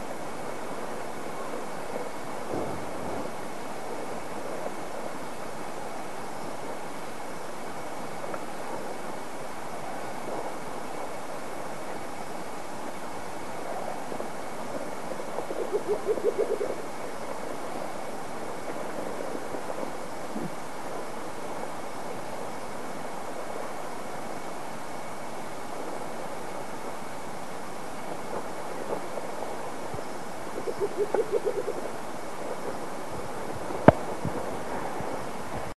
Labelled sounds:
Band-bellied Owl (Pulsatrix melanota)
- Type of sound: song